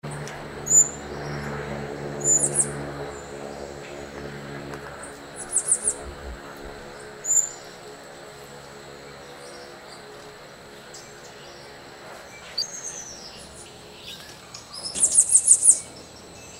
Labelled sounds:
Bananaquit (Coereba flaveola)
- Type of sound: song
- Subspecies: mexicana
- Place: Costa Rica La Tirimbina Lodge, Costa Rica
- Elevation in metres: 150
- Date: 2012-07-12